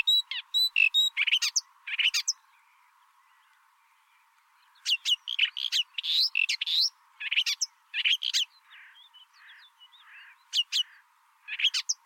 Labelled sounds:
Marsh Warbler (Acrocephalus palustris)
- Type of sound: song